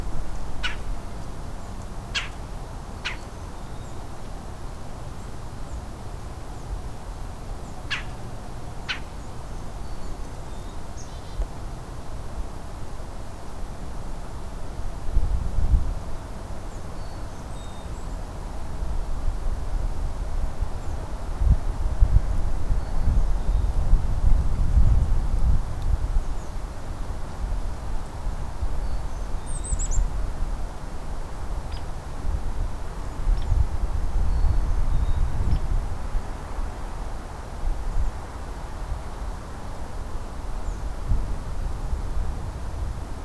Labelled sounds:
Red-bellied Woodpecker (Melanerpes carolinus)
- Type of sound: call, tapping
- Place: Valley Forge National Historical Park, Montgomery County, Pennsylvania, United States
- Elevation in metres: 60
- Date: 2017-01-15 13:46